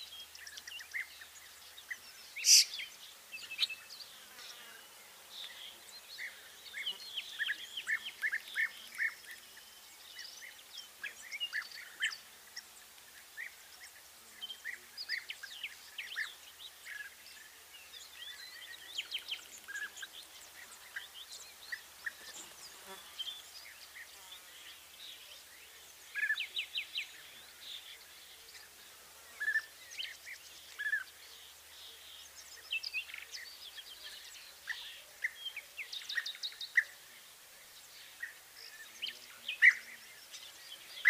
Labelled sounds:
European Bee-eater (Merops apiaster)